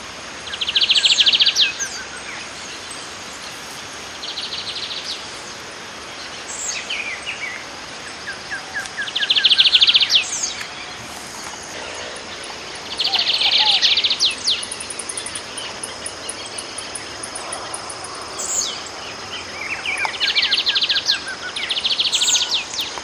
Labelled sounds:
Lined Seedeater (Sporophila lineola)
- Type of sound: song
- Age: adult
- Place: Setor Samambaia, mata seca, perto da UFG-Agronomia, Goiânia-Goiás, Brazil
- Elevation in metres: 750
- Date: 2021-12-08 6:37